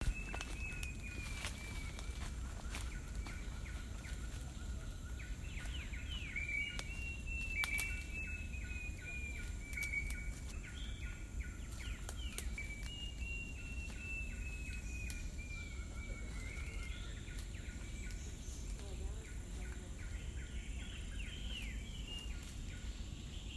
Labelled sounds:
Short-tailed Babbler (Pellorneum malaccense)
- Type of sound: song
- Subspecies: malaccense
- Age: adult
- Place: Jelutong Tower, Central Catchment Nature Reserve, Singapore
- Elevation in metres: 30
- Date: 2022-05-16 08:00